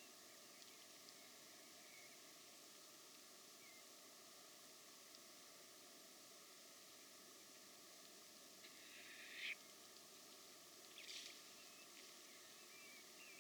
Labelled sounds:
Short-eared Owl (Asio flammeus)